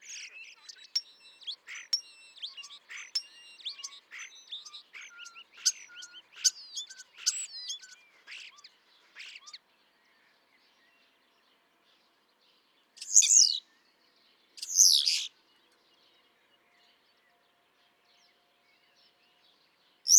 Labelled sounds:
Common Starling (Sturnus vulgaris)
- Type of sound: song